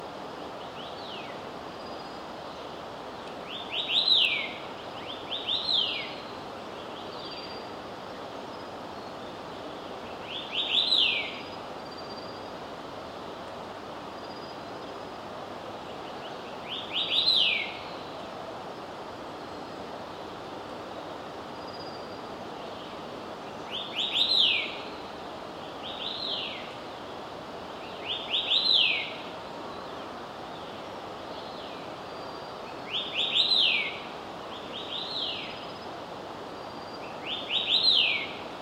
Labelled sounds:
White-eared Sibia (Heterophasia auricularis)
- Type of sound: song
- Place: Lugu Township, Nantou County, Taiwan Province, Taiwan
- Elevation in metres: 1200
- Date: 2016-06-27 07:02